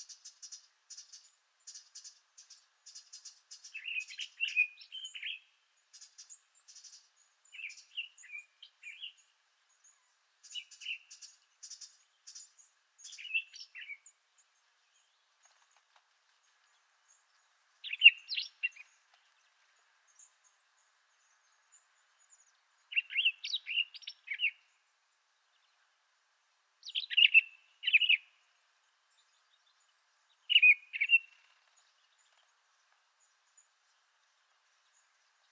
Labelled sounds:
Townsend's Solitaire (Myadestes townsendi)